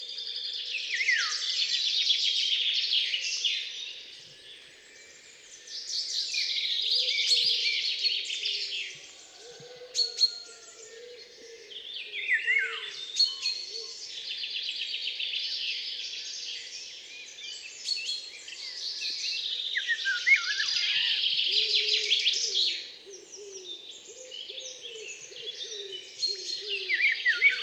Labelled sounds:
Eurasian Golden Oriole (Oriolus oriolus)
- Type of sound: birds chasing each other, song
- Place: Les Bréviaires, Yvelines, Île-de-France, France
- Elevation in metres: 170
- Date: 2020-05-24 06:00